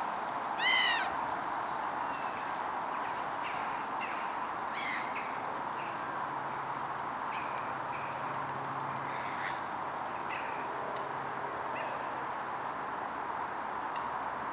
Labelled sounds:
Black-headed Gull (Chroicocephalus ridibundus)